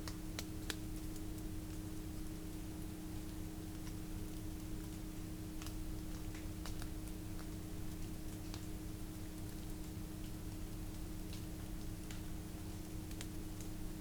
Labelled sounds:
Tawny Owl (Strix aluco)
- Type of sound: call